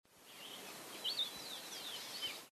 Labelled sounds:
Chilean Tinamou (Nothoprocta perdicaria)
- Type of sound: call
- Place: PN La Campana, Chile
- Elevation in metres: 400
- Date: 2007-09-29 17:00
- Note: More coming soon